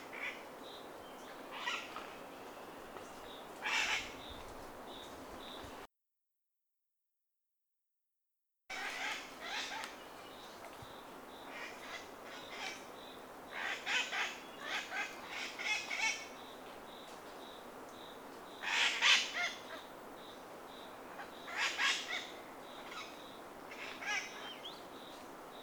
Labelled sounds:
Scarlet-fronted Parakeet (Psittacara wagleri)
- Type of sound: call